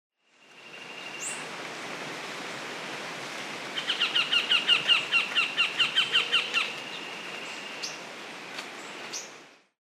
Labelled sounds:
Yellow-tufted Woodpecker (Melanerpes cruentatus)
- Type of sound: song
- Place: Sinop, cortado, Mato Grosso, Brazil
- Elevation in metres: 300
- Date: 2016-08-02 09:30